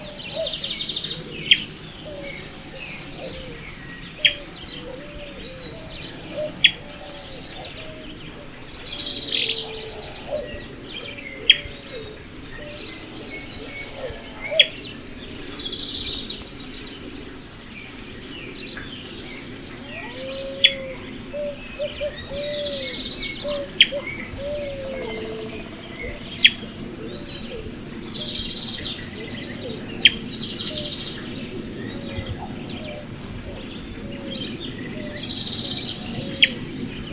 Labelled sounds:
Small-billed Elaenia (Elaenia parvirostris)
- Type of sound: call
- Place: Parque Natural Augusto Rushi, São José dos Campos, SP, Brazil
- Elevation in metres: 750
- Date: 2016-12-27 07:30